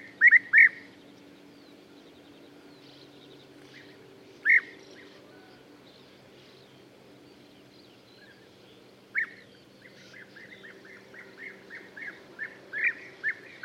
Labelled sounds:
European Bee-eater (Merops apiaster)
- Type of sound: call